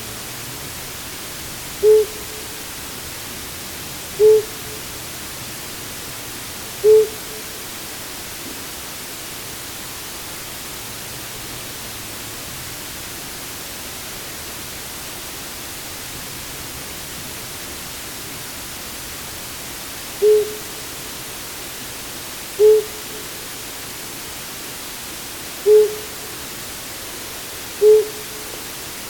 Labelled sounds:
Flammulated Owl (Psiloscops flammeolus)
- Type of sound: song